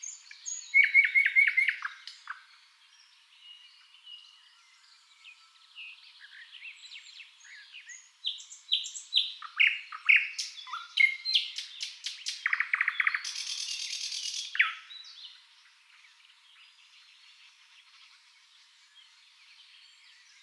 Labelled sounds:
Thrush Nightingale (Luscinia luscinia)
- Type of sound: song